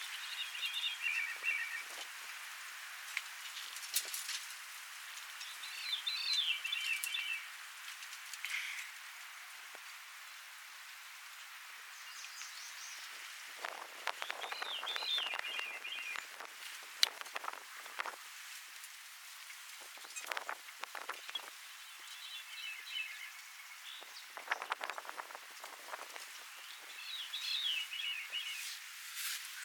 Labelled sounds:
Veery (Catharus fuscescens)
- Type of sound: song
- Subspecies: salicicola
- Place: Laramie River, Larimer County, Colorado, United States
- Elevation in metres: 2400
- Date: 2017-06-17 14:00
- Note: Recording filtered and amplified